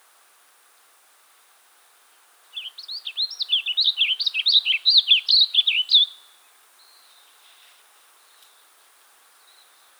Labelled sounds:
Warbling Vireo (Vireo gilvus)
- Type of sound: song
- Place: Colorado (near Telluride), San Miguel County, Colorado, United States
- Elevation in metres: 2700
- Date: 2017-07-01 10:11
- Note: A Western Warbling Vireo singing its vigorous song in an aspen near Telluride